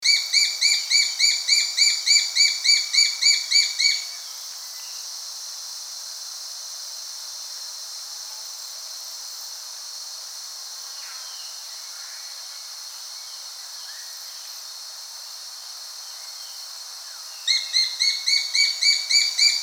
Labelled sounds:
Variable Goshawk (Accipiter hiogaster)
- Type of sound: call
- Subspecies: bougainvillei
- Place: Mt Austen, Guadalcanal, Solomon Islands
- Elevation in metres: 300
- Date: 2015-09-20 10:35